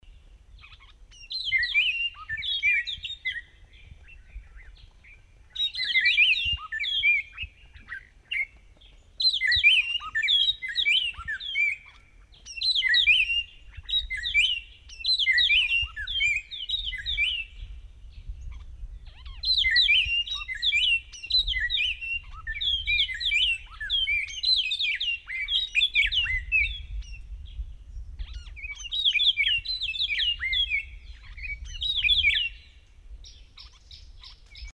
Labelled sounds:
White-browed Robin-Chat (Cossypha heuglini)
- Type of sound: duet, song
- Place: Kinjila, Angola
- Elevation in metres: 1100
- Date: 2019-09-13 06:30